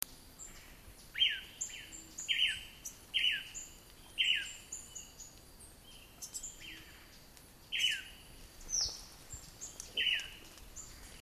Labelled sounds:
Yungas Manakin (Chiroxiphia boliviana)
- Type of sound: call
- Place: Urpuma, Sandillani, PNN Cotapata, La Paz, Bolivia
- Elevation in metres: 1950